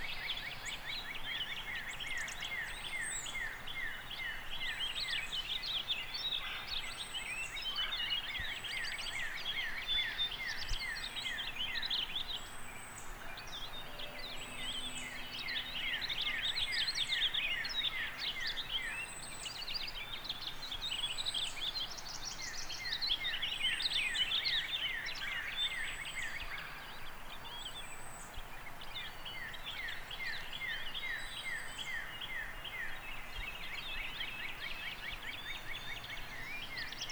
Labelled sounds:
Purple Finch (Haemorhous purpureus)